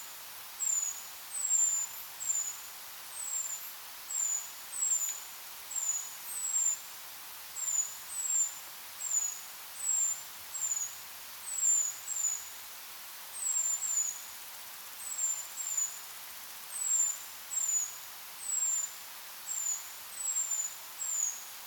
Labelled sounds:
Spotted Flycatcher (Muscicapa striata)
- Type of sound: alarm call